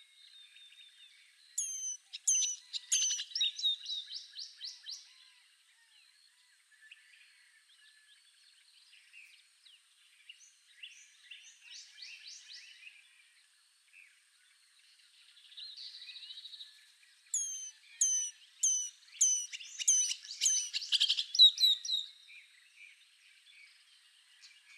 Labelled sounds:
Violet-crowned Hummingbird (Leucolia violiceps)
- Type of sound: song